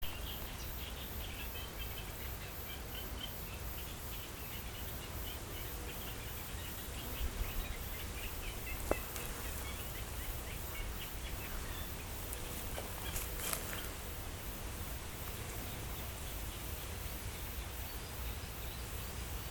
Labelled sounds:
Eurasian Reed Warbler (Acrocephalus scirpaceus)
- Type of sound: song
- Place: Casoli, Provincia di Chieti, Abruzzo, Italy
- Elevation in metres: 90
- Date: 2017-06-25 13:00